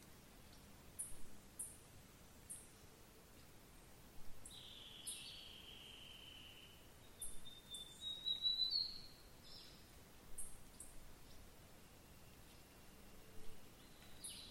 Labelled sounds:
Grey-and-gold Warbler (Myiothlypis fraseri)
- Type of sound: song